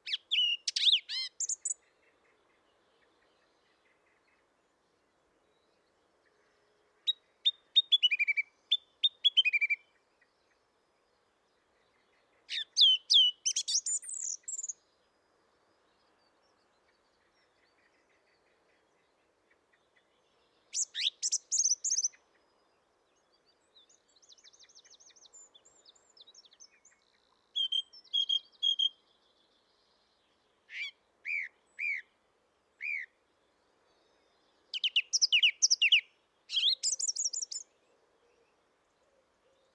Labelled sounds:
Song Thrush (Turdus philomelos)